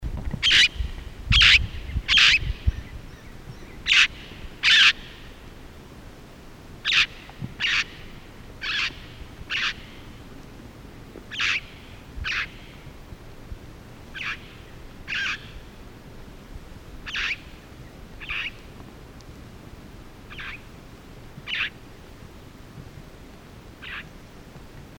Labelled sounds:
White-capped Parrot (Pionus seniloides)
- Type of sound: flight call
- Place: Imbabura: 10 km NW Cuellaje, Cord. de Toisan, Ecuador
- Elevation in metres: 3050
- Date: 1991-09-12